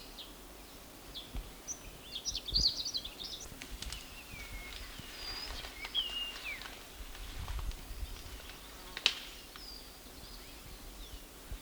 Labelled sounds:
Rwenzori Double-collared Sunbird (Cinnyris stuhlmanni)